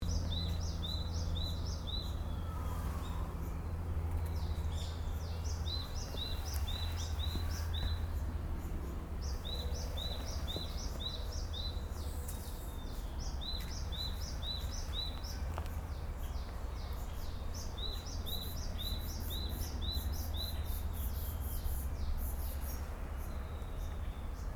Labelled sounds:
Japanese Tit (Parus minor)
- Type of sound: song
- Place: Apsan Trail, Daegu, South Korea
- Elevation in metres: 140
- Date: 2014-05-10 10:00